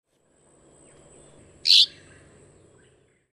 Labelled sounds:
Polynesian Starling (Aplonis tabuensis)
- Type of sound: call
- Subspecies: brevirostris
- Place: Upolu, Vailima, Villa Vailima, Western Samoa
- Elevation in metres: 190
- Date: 2012-07-13 12:25
- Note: -used:no